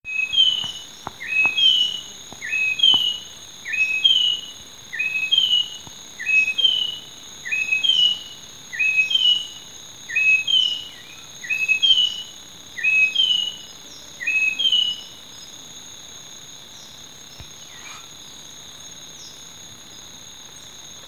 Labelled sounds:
Stripe-throated Wren (Cantorchilus leucopogon)
- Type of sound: song
- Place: Filo Cerro Murrucucú, Vda La Oscurana. Tierralta, Cordoba., Colombia
- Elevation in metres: 650
- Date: 2021-02-27 09:59